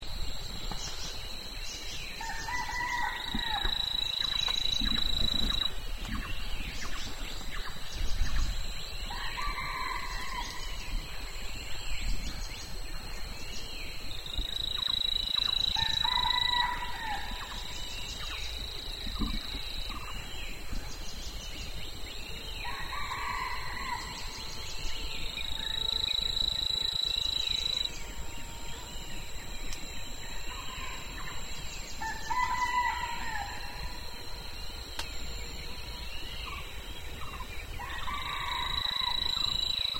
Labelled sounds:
Red Junglefowl (Gallus gallus)
- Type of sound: song
- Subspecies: spadiceus
- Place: Lung Sin waterhole, Kaeng Krachan, Phetchaburi, Thailand
- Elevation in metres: 150
- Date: 2016-02-02 07:30
- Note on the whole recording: three individuals